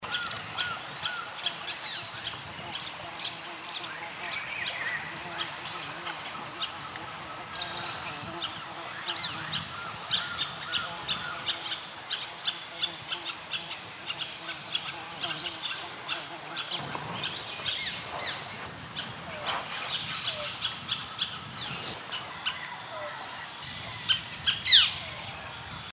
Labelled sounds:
Grey-capped Flycatcher (Myiozetetes granadensis)
- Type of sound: call
- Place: Rio Chandless, Parque Estadual Chandless, Manoel Urbano, Acre, Brazil
- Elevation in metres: 190
- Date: 2008-02-19 8:01
- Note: DCB 604-26c